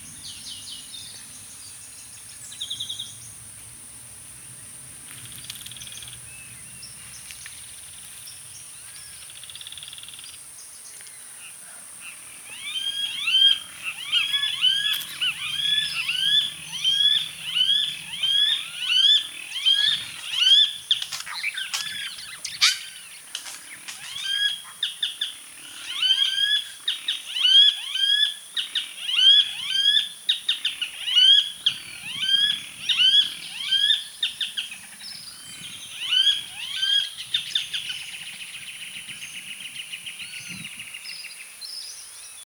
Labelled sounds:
Blackish Rail (Pardirallus nigricans)
- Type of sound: call